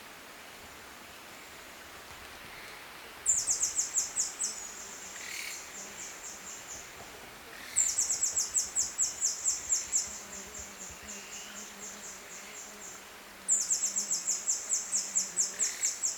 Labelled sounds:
White-chinned Sapphire (Chlorestes cyanus)
- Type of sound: song
- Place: San Joaquin (near Puerto Ustarez), Mamore, Departamento del Beni, Bolivia
- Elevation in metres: 140
- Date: 2022-04-23 11:26